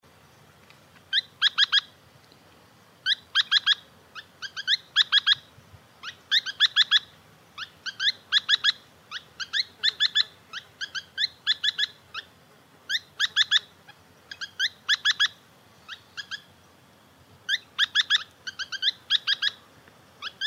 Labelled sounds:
Spix's Spinetail (Synallaxis spixi)
- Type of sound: call, duet, song
- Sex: female, male
- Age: adult
- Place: Córrego Bebedouro, Patrocínio, Minas Gerais state, Brazil
- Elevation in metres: 1000
- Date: 2021-06-02 10:00